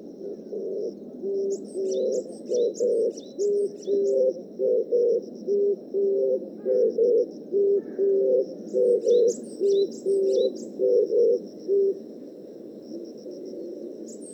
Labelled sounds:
Oriental Turtle Dove (Streptopelia orientalis)
- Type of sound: song